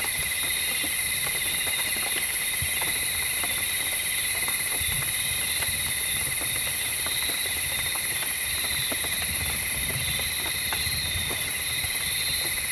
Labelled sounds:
Mottled Owl (Strix virgata)
- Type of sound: song